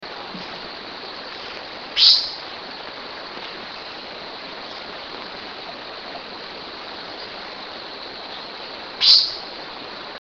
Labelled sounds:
Black-cheeked Gnateater (Conopophaga melanops)
- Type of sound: call
- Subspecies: melanops
- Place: Lajeado Alto, Parque Nacional da Serra do Itajaí, Guabiruba/Blumenau, Santa Catarina, Brazil
- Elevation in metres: 750
- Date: 2007-06-09